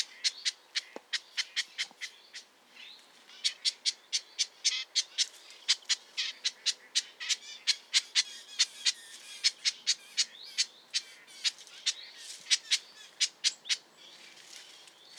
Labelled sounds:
Eurasian Reed Warbler (Acrocephalus scirpaceus)